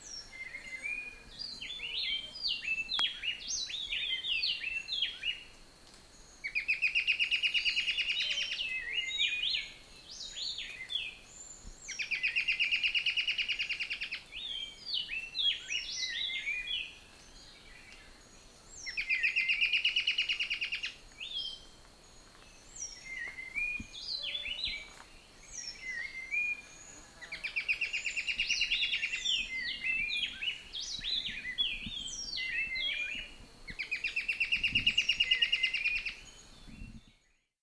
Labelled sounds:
Dusky Antbird (Cercomacroides tyrannina)
- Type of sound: song